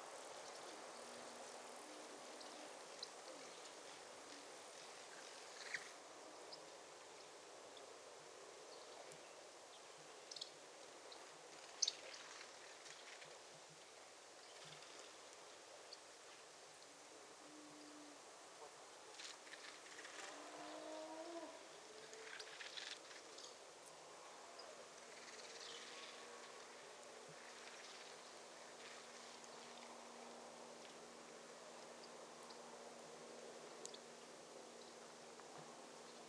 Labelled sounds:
Pine Bunting (Emberiza leucocephalos)